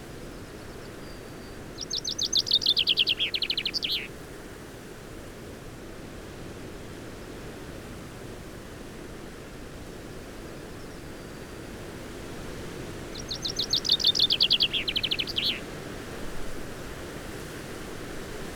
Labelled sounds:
Common Chaffinch (Fringilla coelebs)
- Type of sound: song